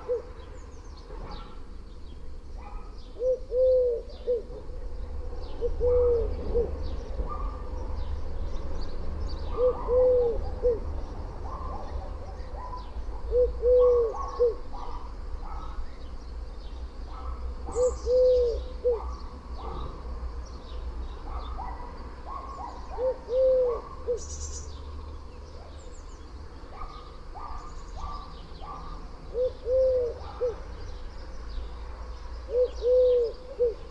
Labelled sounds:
Eurasian Collared Dove (Streptopelia decaocto)
- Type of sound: song